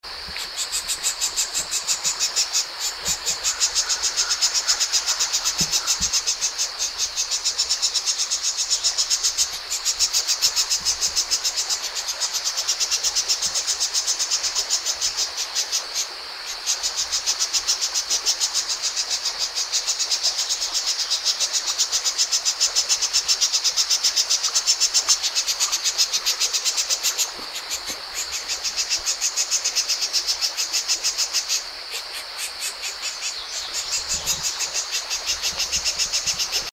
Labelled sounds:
White-eyed Vireo (Vireo griseus)
- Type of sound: alarm call, call
- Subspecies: griseus
- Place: Cades Cove, Great Smoky Mountains National Park, Tennessee, United States
- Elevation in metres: 600
- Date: 2012-06-20